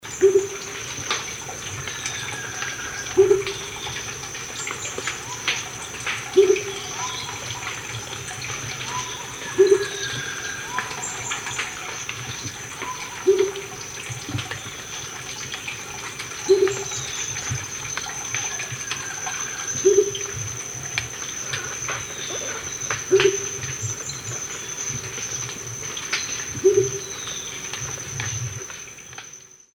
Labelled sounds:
Rufous Motmot (Baryphthengus martii)
- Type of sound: call
- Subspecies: semirufus
- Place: Esmeraldas: 2.7 km SSE Alto Tambo, Ecuador
- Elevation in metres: 870
- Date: 1997-04-18 08:15